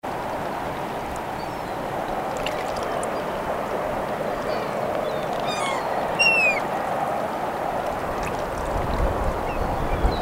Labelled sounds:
Ring-billed Gull (Larus delawarensis)
- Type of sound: call
- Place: Fort Loudon Dam, Lenoir City, Tennessee, United States
- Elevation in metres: 100
- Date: 2011-02-06